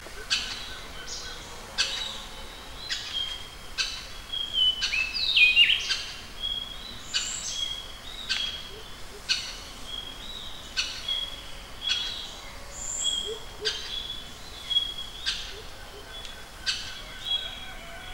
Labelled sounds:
Velasquez's Woodpecker (Melanerpes santacruzi)
- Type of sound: call
- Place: La Jungla, Los Tuxtlas, Vera Cruz, Mexico
- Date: 2003-04-06 08:00
- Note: ID certainty 80%. (Archiv. tape 161 side A track 40 seq. A)